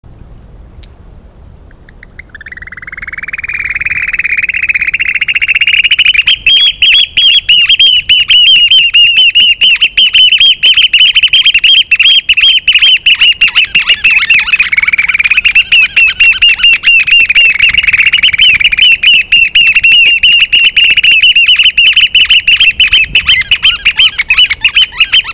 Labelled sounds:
Eurasian Oystercatcher (Haematopus ostralegus)
- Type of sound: duet
- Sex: female, male
- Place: Mariinsko-Posadskiy rayon, Chuvashia, Russian Federation
- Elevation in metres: 50
- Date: 2017-05-24 06:00